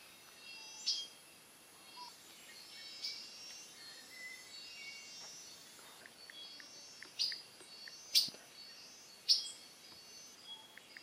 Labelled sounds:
Silver-beaked Tanager (Ramphocelus carbo)
- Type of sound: song
- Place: Santa Carmem, Mato Grosso, Rio Azul, Brazil
- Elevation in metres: 320
- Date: 2022-09-23 16:08
- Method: in the hand